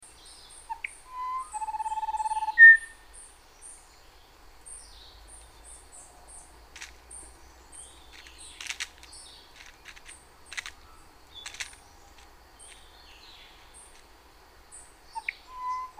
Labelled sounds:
Rufous-and-white Wren (Thryophilus rufalbus)
- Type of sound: song
- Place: Costa Rica Puntarenas, Costa Rica
- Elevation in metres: 1400
- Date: 2013-05-27 12:56